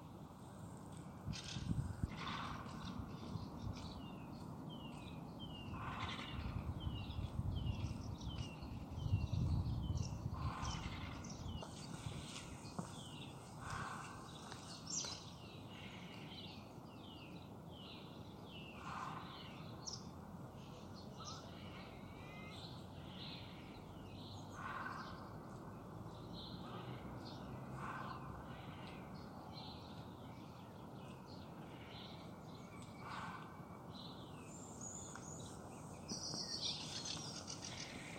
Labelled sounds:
Great Spotted Woodpecker (Dendrocopos major)
- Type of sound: drumming